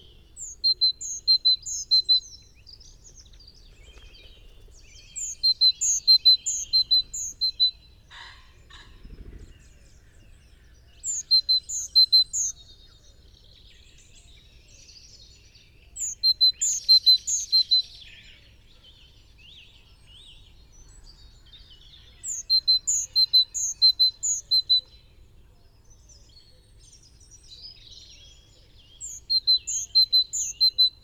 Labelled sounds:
Great Tit (Parus major)
- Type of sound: song